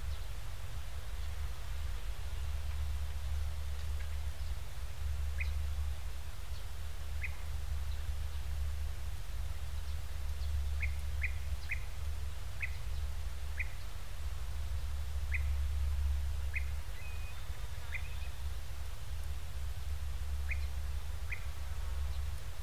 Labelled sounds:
European Bee-eater (Merops apiaster)
- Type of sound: flight call